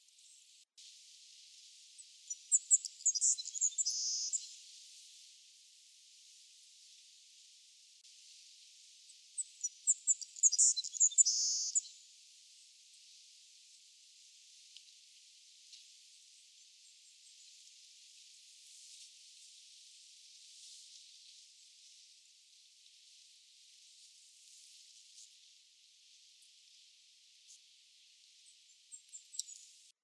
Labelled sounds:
Savannah Sparrow (Passerculus sandwichensis)